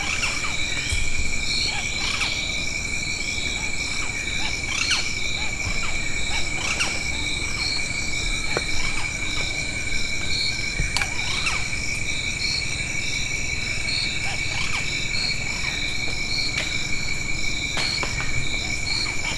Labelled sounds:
Black-bellied Cuckoo (Piaya melanogaster)
- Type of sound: song
- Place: Los Indios, Pando, BO, Bolivia
- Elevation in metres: 150
- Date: 2005-10-10 08:15
- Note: track T127. Habitat: Tall riverine forest. Weather: Clear, humid. Perch height: 25m. Distance to observer: 35m. Id-ed by: sight. Sex of main vocalizer: ?. Number vocalizing: 2